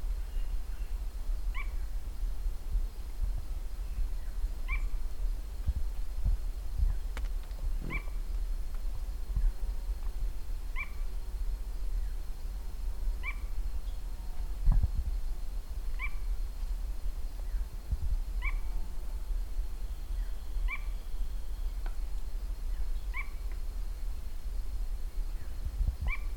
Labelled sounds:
Rufous-vented Tapaculo (Scytalopus femoralis)
- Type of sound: call